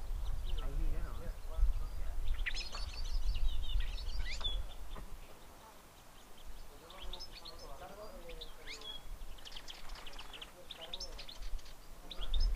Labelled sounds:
European Goldfinch (Carduelis carduelis)